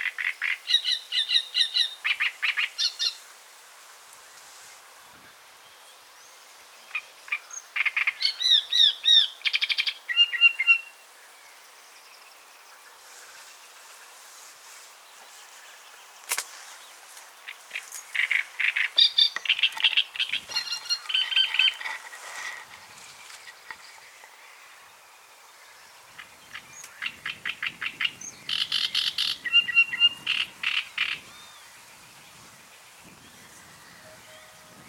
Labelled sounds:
Great Reed Warbler (Acrocephalus arundinaceus)
- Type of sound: song